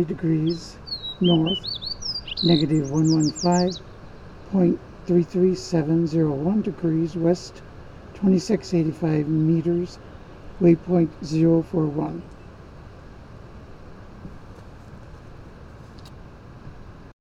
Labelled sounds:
Slate-colored Fox Sparrow (Passerella schistacea)